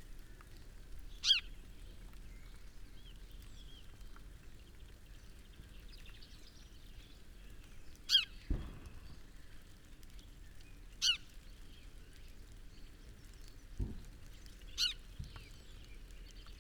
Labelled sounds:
Eurasian Tree Sparrow (Passer montanus)
- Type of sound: call